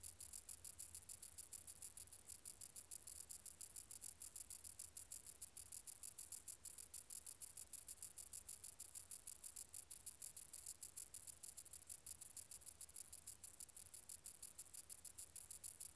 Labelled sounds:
Stripe-winged Grasshopper (Stenobothrus lineatus)
- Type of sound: courtship song
- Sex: male
- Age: adult
- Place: Terletse Heide, Netherlands
- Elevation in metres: 80
- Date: 1993-08-30
- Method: studio recording
- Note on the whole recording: m+v, begin balts, een poot zwak bewegend, 22,8°C, setting:3